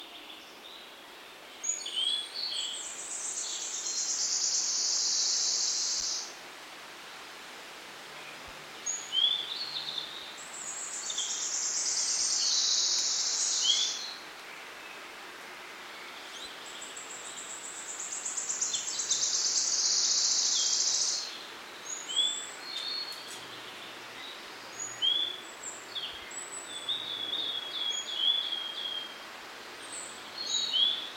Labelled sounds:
Wood Warbler (Phylloscopus sibilatrix)
- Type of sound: call, song
- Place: Amberg-Sulzbach (near Amberg), Upper Palatinate, Bavaria, Germany
- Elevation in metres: 500
- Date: 2023-05-20 09:35